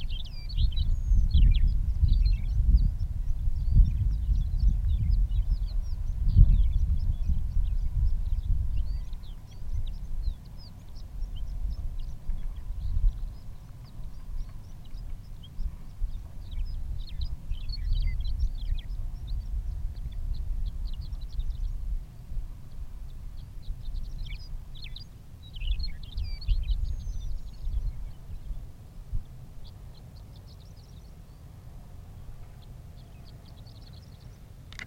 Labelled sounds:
Thick-billed Longspur (Rhynchophanes mccownii)
- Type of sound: song